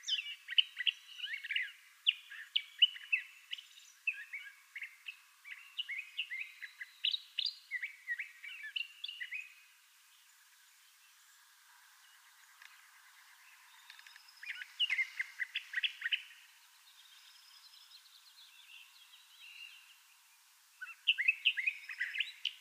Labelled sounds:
Curve-billed Thrasher (Toxostoma curvirostre)
- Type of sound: song